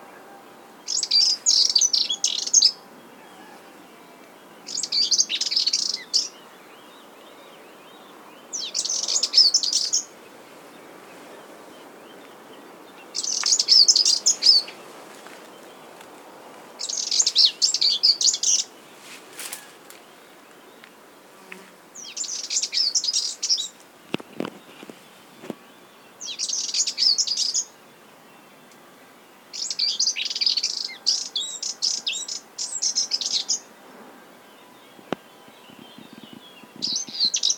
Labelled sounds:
Moltoni's Warbler (Curruca subalpina)
- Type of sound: song